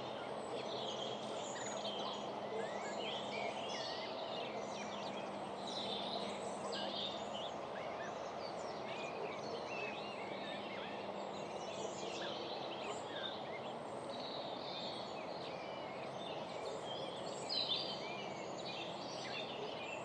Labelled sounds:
Song Thrush (Turdus philomelos)
- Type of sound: song